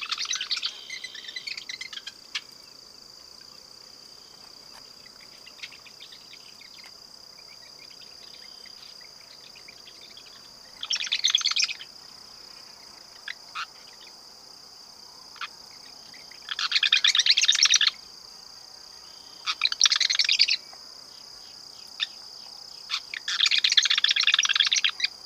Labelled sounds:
Marsh Wren (Cistothorus palustris)
- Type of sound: song